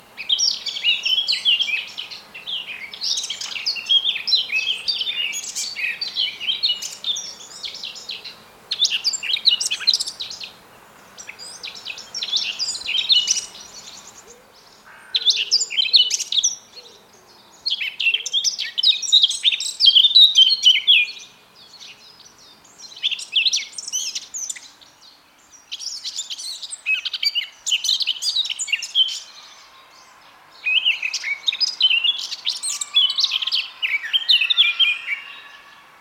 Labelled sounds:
Eurasian Blackcap (Sylvia atricapilla)
- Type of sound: song
- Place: Basel, Basel-Stadt, Basel-Stadt, Switzerland
- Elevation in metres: 360
- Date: 2023-04-26 10:15